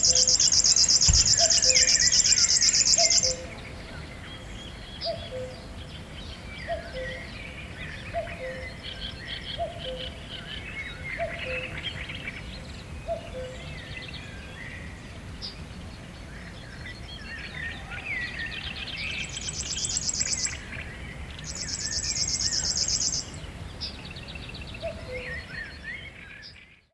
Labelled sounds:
River Warbler (Locustella fluviatilis)
- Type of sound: song